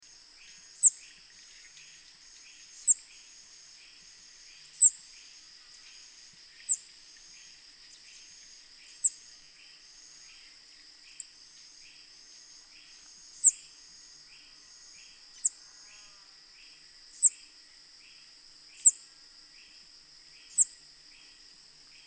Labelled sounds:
Purple Honeycreeper (Cyanerpes caeruleus)
- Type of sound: song?
- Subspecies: microrhynchus
- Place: Mitu, Vaupes, Colombia
- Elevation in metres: 190
- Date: 2011-06-09 09:40